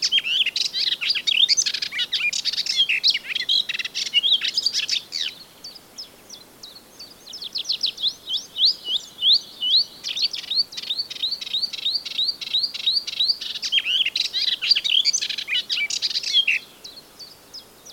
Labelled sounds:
Melodious Warbler (Hippolais polyglotta)
- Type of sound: song